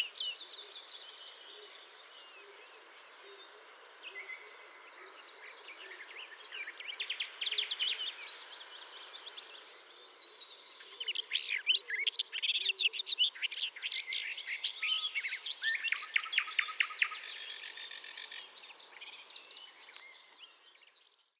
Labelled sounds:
Barred Warbler (Curruca nisoria)
- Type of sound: song